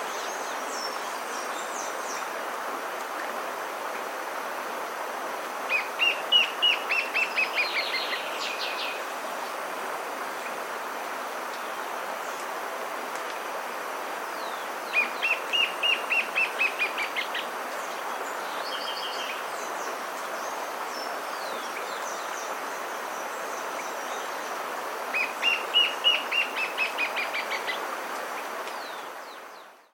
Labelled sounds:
Parker's Antbird (Cercomacroides parkeri)
- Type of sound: song